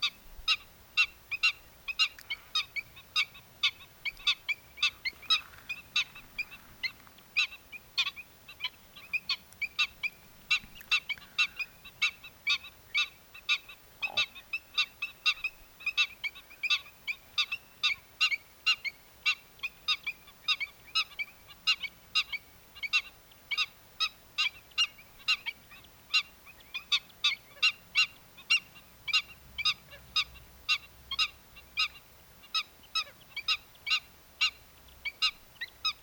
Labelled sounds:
Black-winged Stilt (Himantopus himantopus)
- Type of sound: call